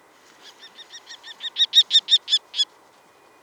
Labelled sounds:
Common Kestrel (Falco tinnunculus)
- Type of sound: call
- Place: Parc de Saint-Cloud (near Saint-Cloud), Hauts-de-Seine, Île-de-France, France
- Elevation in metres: 130
- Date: 2019-08-16 07:00